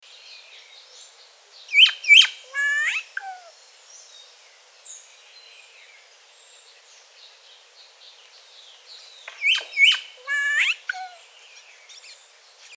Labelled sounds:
Solitary Cacique (Cacicus solitarius)
- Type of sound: song
- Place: Passo do Lontra, Pantanal de Miranda, MS, Brazil
- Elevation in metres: 90
- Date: 2014-08-20 08:30